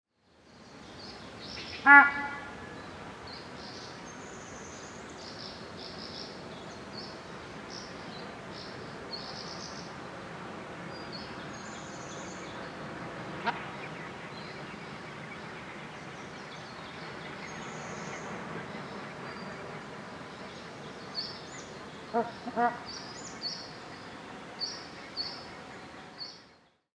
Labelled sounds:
Bar-headed Goose (Anser indicus)
- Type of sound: call
- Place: near Mangengoth, Helambu region, Nepal
- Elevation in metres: 3300
- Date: 2023-03-09 08:00